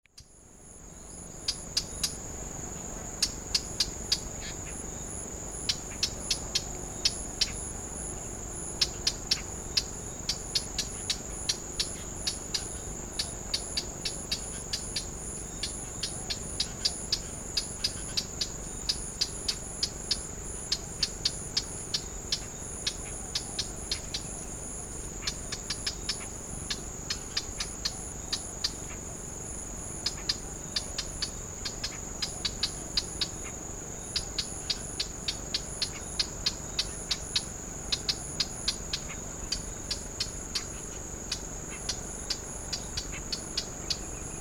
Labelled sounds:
Thick-billed Warbler (Arundinax aedon)
- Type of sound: call
- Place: Nam Kham Nature Reserve, Chiang Saen District, Chiang Rai, Thailand
- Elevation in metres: 360
- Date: 2015-10-08 17:33